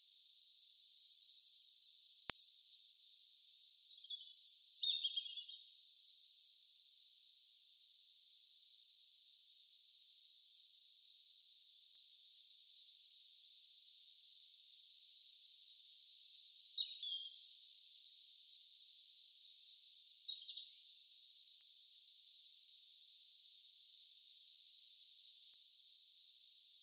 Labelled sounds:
Common Kingfisher (Alcedo atthis)